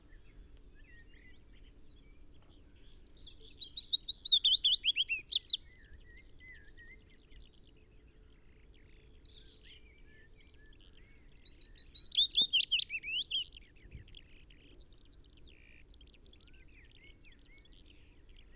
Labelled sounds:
Willow Warbler (Phylloscopus trochilus)
- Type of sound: song
- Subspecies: trochilus
- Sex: male
- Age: adult
- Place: Ryedale District, (near Helperthorpe), North Yorkshire, England, United Kingdom
- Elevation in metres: 90
- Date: 2020-05-02 07:07